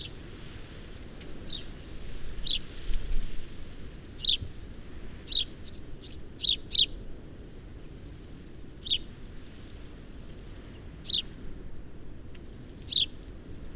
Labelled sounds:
Eurasian Tree Sparrow (Passer montanus)
- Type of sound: call
- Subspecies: montanus
- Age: adult
- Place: Ryedale District (near Helperthorpe), North Yorkshire, England, United Kingdom
- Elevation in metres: 80
- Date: 2020-03-01 07:50
- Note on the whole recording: Tree sparrow call ... parabolic ... not filtered ... background noise